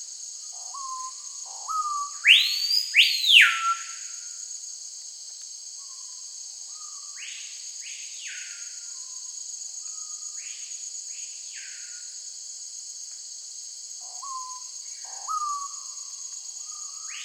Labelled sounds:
Screaming Piha (Lipaugus vociferans)
- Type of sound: song